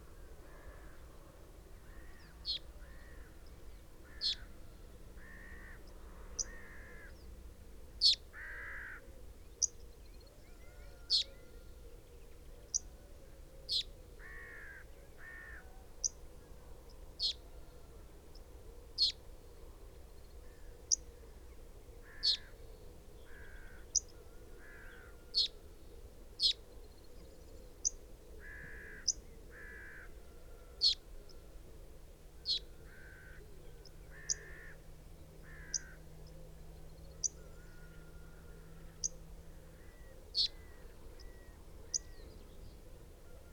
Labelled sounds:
Corn Bunting (Emberiza calandra)
- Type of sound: call